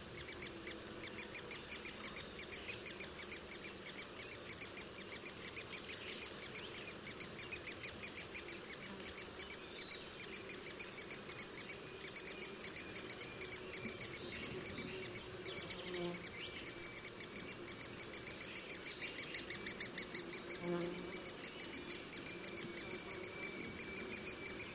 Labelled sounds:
Great Spotted Woodpecker (Dendrocopos major)
- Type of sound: begging call